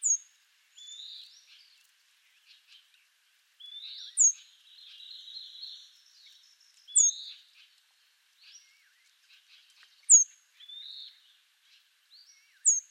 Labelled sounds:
Brown Creeper (Certhia americana)
- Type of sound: call